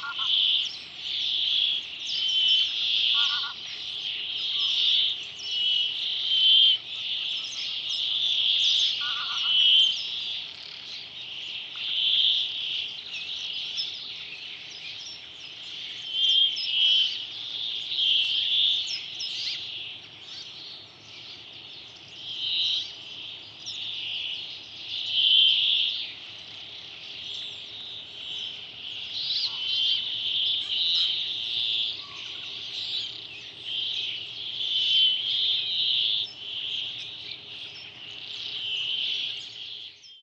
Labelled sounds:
Brambling (Fringilla montifringilla)
- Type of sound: song